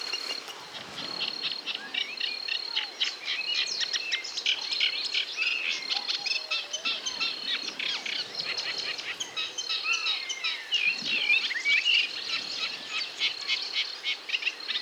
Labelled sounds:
Eurasian Reed Warbler (Acrocephalus scirpaceus)
- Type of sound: song
- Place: Rogliano, Haute-Corse, Corse, France
- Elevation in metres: 0
- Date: 2023-05-03 09:00